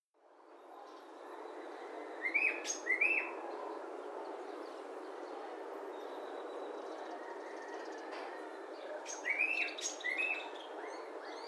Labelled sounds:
Blue Mockingbird (Melanotis caerulescens)
- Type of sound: song
- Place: Santa María Ahuacatitlán, Cuernavaca, Morelos, Mexico
- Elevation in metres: 2000
- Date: 2016-03-19 06:51
- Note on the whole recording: Bird singing in Magnolia sp. tree. 7 to 10 meters above the ground, and 3 m under the canopy. It seems that another Blue mockingbird is responding to foreground singer in this recording. Sound recorded with built-in microphones of Sony PCM-M10 recorder. Distance from sound source: 8 meters. Amplified and filtered with Audacity sound editor. Clouded sky at least in 50%